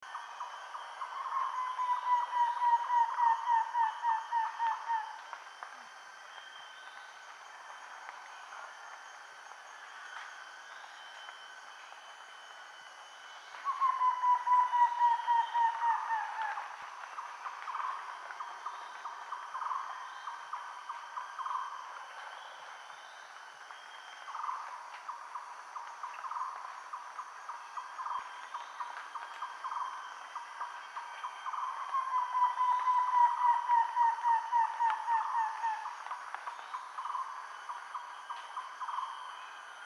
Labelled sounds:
Diard's Trogon (Harpactes diardii)
- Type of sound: song
- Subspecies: sumatranus
- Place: Taman Negara: Merapoh entrance road, Pahang, Malaysia
- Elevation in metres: 180
- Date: 2016-08-26 08:33